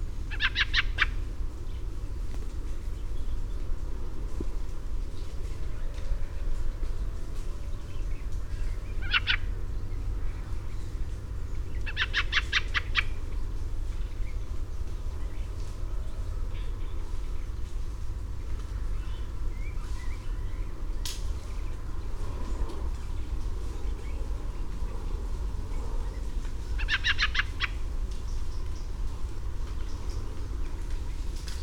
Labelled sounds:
Fieldfare (Turdus pilaris)